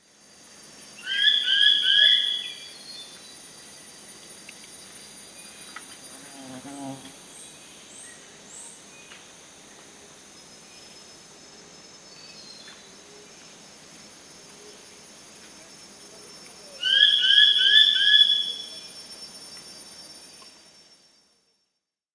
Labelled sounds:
Rufous Woodpecker (Micropternus brachyurus)
- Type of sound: song
- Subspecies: badiosus
- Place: near Borneo Rainforest Lodge, Danum Valley, Sabah, Malaysia
- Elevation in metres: 180
- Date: 2015-07-22 08:00